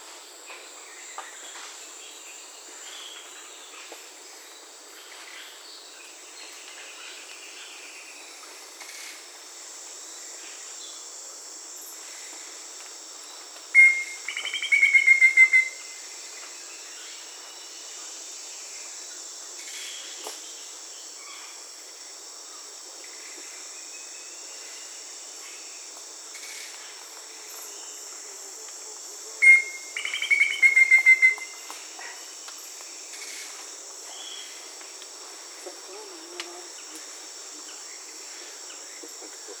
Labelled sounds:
Black-faced Antthrush (Formicarius analis)
- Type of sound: song